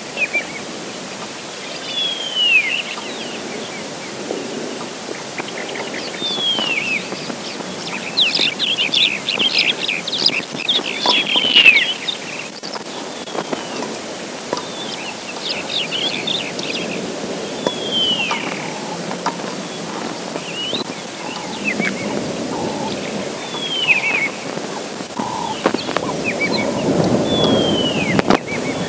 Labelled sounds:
Karoo Long-billed Lark (Certhilauda subcoronata)
- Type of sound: call